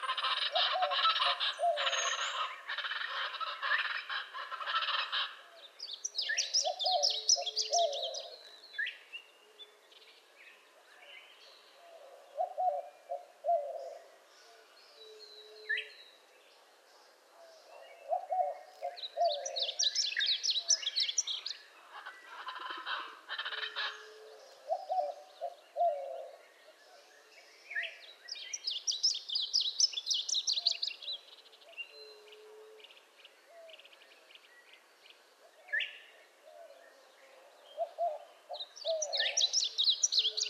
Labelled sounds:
Varied Bunting (Passerina versicolor)
- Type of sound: song